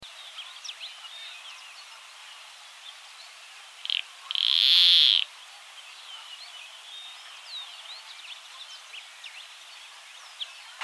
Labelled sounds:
White-tipped Plantcutter (Phytotoma rutila)
- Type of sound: call
- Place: Middle Cerro Tunari, Cochabamba dept., Bolivia
- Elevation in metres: 3400
- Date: 2000-02-05 09:15